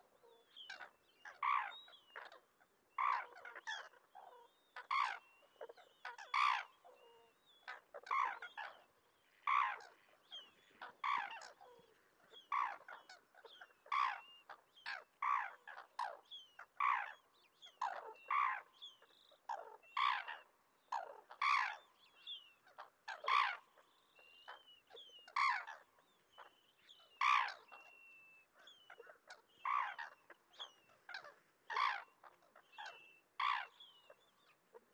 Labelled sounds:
Red-crowned Crane (Grus japonensis)